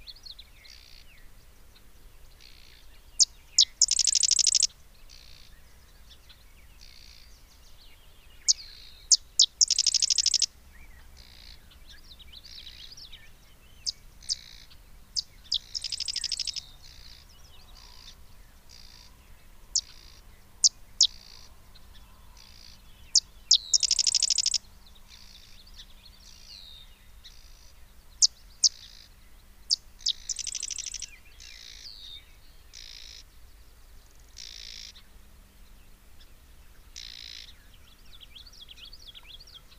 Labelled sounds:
Sedge Wren (Cistothorus stellaris)